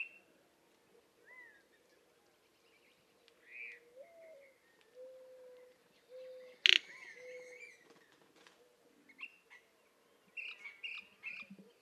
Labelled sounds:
Greater Roadrunner (Geococcyx californianus)
- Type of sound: bill rattle